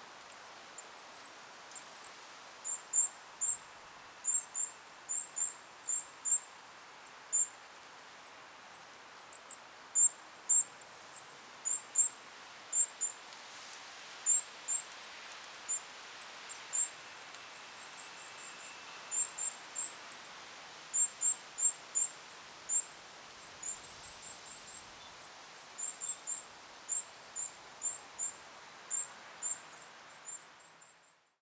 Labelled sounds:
Goldcrest (Regulus regulus)
- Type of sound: call